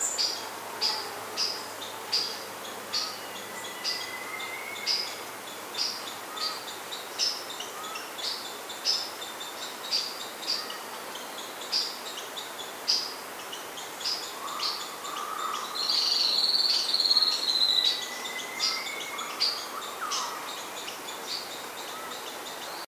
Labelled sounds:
Rufous-breasted Leaftosser (Sclerurus scansor)